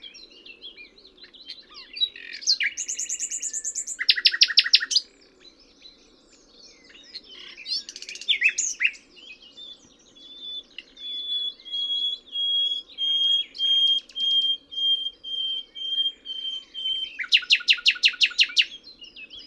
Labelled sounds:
Common Nightingale (Luscinia megarhynchos)
- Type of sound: song
- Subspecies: megarhynchos
- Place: Dunes of Texel National Park (near De Cocksdorp), Texel, North Holland, Netherlands
- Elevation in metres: 0
- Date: 2020-05-07 05:00